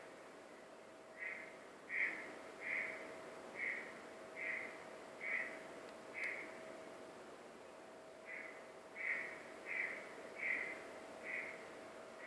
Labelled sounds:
Mallard (Anas platyrhynchos)
- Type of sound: call